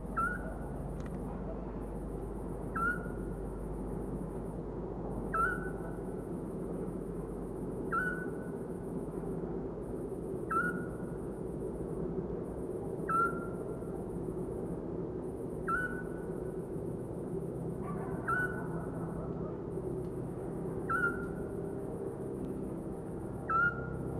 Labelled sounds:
Eurasian Scops Owl (Otus scops)
- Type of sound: song
- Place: Mykolaiv, Mykolaivs'kyi district, L'vivs'ka oblast, Ukraine
- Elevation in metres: 280
- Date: 2023-07-10 23:30